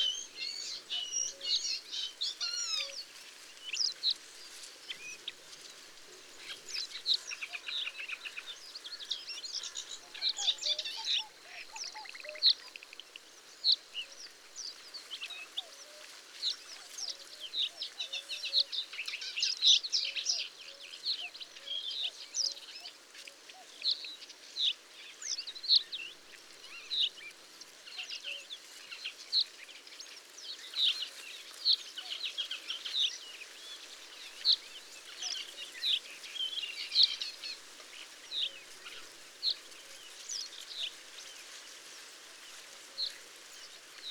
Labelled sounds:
Paddyfield Warbler (Acrocephalus agricola)
- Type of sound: song